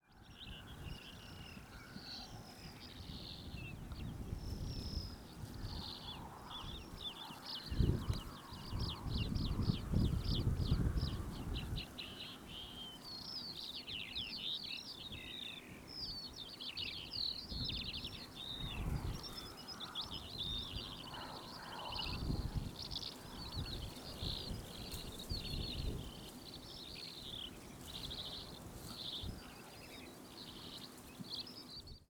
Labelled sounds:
Calandra Lark (Melanocorypha calandra)
- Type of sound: song
- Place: Vale Gonçalinho, Castro Verde, Beja, Portugal
- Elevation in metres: 190
- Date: 2023-04-21 11:19